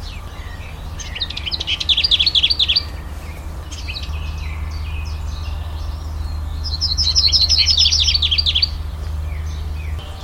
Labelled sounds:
Lesser Whitethroat (Curruca curruca)
- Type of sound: song